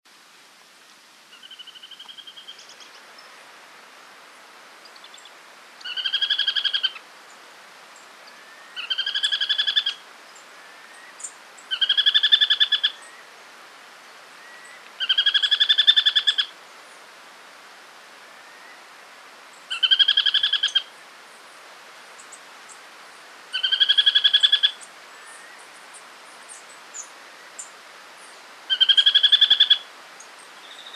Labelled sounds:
Trilling Tapaculo (Scytalopus parvirostris)
- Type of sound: alarm call
- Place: Corani, Chapare, Cochabamba, Bolivia
- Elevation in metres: 3300
- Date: 2021-02-23 17:57
- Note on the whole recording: DCB 829-9f